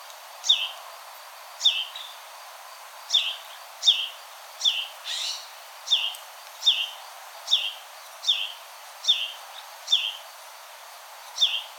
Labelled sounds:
Hutton's Vireo (Vireo huttoni)
- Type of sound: song
- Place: Babel Slough, Yolo County, California, United States
- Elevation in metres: 10
- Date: 2020-09-29 09:00